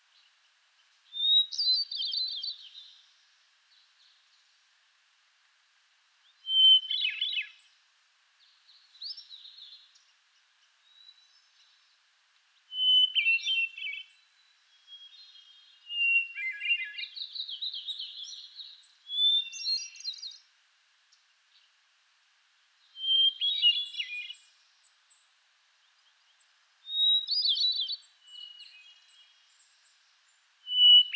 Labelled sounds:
Hermit Thrush (Catharus guttatus)
- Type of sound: song